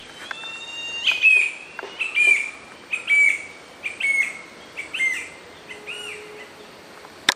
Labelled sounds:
White-throated Woodcreeper (Xiphocolaptes albicollis)
- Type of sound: song
- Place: Caraguatatuba, Caraguatatuba, São Paulo, Brazil
- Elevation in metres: 90
- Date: 2015-03-05 08:00
- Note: no filtering, near border of secondary forest, 5m from the ground